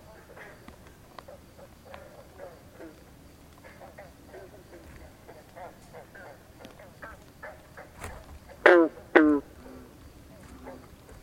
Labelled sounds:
Bronze Frog (Aquarana clamitans)
- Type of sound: advertisement call